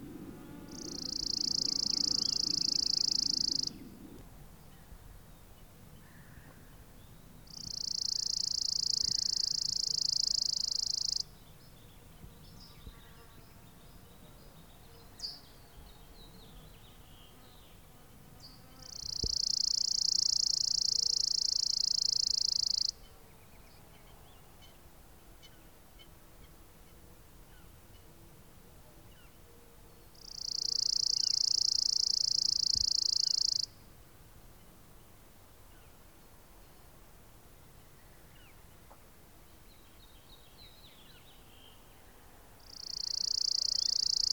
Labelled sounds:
Chipping Sparrow (Spizella passerina)
- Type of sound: song